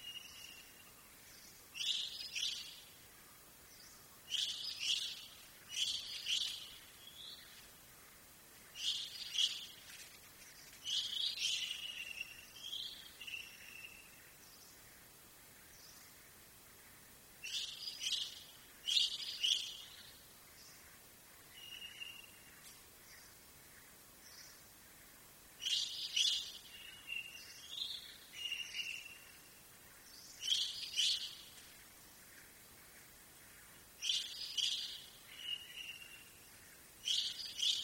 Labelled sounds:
Indochinese Green Magpie (Cissa hypoleuca)